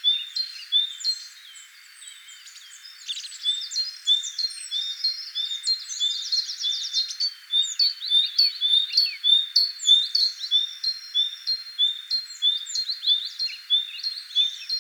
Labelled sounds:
Great Tit (Parus major)
- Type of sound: song